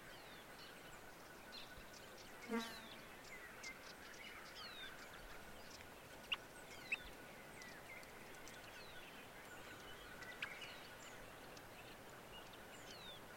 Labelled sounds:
Blue-breasted Bee-eater (Merops variegatus)
- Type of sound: call